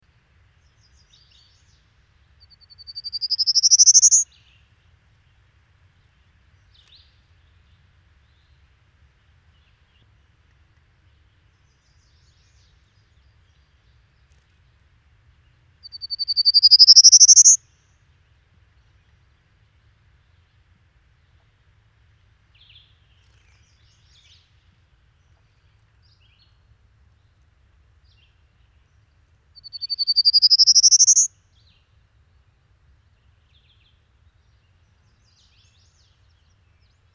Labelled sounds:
Prairie Warbler (Setophaga discolor)
- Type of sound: song
- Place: Fayette Co., West Virginia, United States
- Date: 2010-05-06 10:00